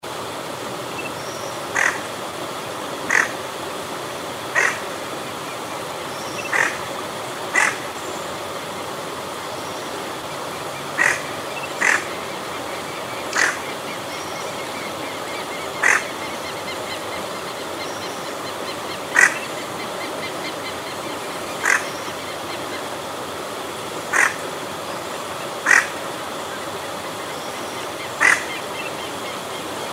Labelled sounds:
Brazilian Merganser (Mergus octosetaceus)
- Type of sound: call
- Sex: female
- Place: Patrocínio, Minas Gerais State, Brazil
- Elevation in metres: 950
- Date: 2012-06-09 07:00
- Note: Female, near the nest